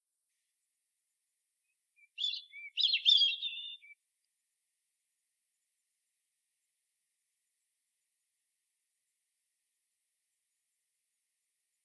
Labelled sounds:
European Robin (Erithacus rubecula)
- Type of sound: song
- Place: Essen-Werden, Ruhrgebiet, Nordrhein-Westfalen, Germany
- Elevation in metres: 80
- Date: 2016-04-09 04:46